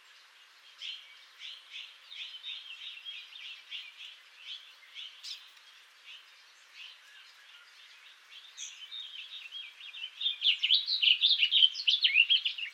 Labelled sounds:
Blue Grosbeak (Passerina caerulea)
- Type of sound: song